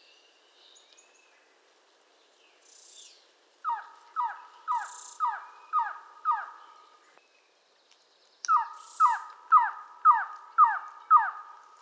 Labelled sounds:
Mountain Trogon (Trogon mexicanus)
- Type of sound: song